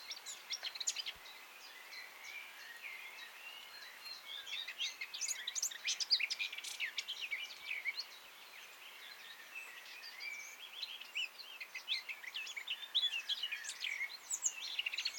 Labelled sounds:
Lesser Whitethroat (Curruca curruca)
- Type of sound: song